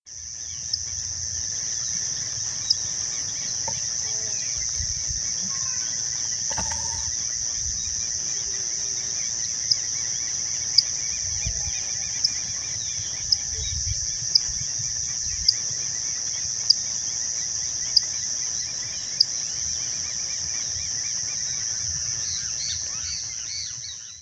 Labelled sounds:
Scissor-tailed Nightjar (Hydropsalis torquata)
- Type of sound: song
- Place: Departamento de Salto. Pueblo Lavalleja, Uruguay
- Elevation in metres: 100
- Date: 2017-11-05 19:30